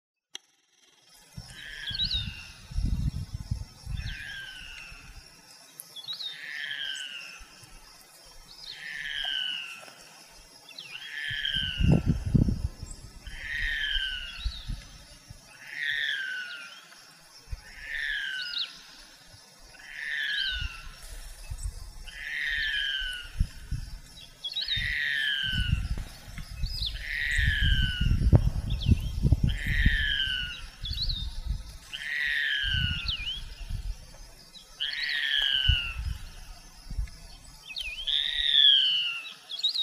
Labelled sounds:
Ocellated Crake (Micropygia schomburgkii)
- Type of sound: call
- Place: Serra do Lajeado, Palmas, Tocantins, Brazil
- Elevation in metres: 650
- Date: 2014-01-28 09:30
- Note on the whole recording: Together with Sidnei de Melo Dantas (SIDÃO)!